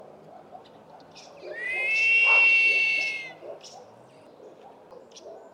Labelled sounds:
African Harrier-Hawk (Polyboroides typus)
- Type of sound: call
- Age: adult
- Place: 12 Willeton Road (near Grahamstown), Western District, Eastern Cape, South Africa
- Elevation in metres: 600
- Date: 0221-05-11 15:30
- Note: Bird seen calling from the top of a large tree in a suburban garden. Unfortunately I was not able to get more recordings of it calling because the dogs in the neighbourhood would bark each time it called